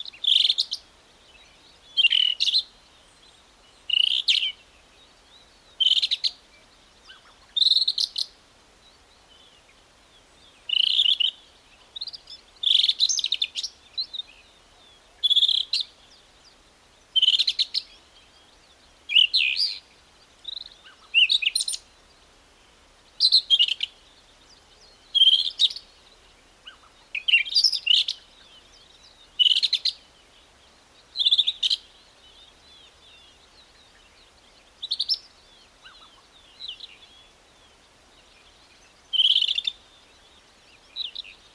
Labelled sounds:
Rufous-tailed Scrub Robin (Cercotrichas galactotes)
- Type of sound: song